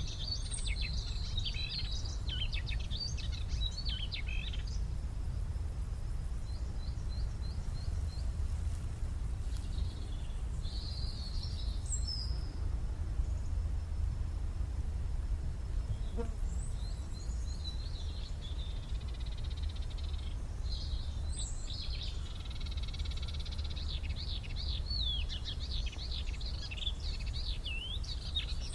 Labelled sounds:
Melodious Warbler (Hippolais polyglotta)
- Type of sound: Various songs types